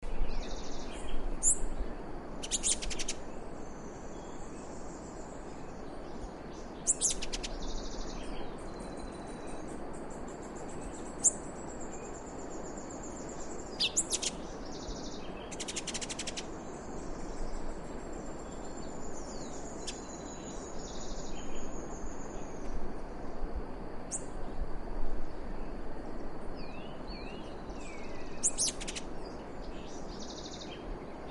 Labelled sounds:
Lemon-rumped Tanager (Ramphocelus icteronotus)
- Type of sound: song
- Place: Mindo, Pichincha, Ecuador
- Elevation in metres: 1200
- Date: 2011-04-18 07:19
- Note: song from same individual and recording session as XC118034